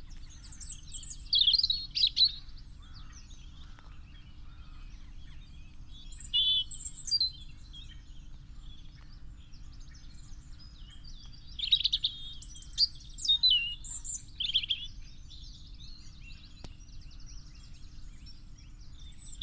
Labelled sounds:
European Robin (Erithacus rubecula)
- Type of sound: song